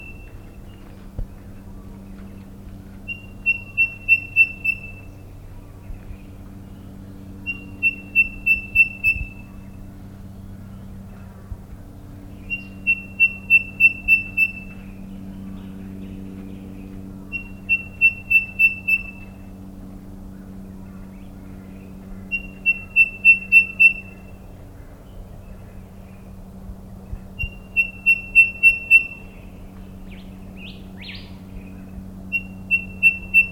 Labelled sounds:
Eastern Yellow Robin (Eopsaltria australis)
- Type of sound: call
- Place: Carindale, Brisbane City, Queensland, Australia
- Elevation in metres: 30
- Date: 2023-09-16 07:00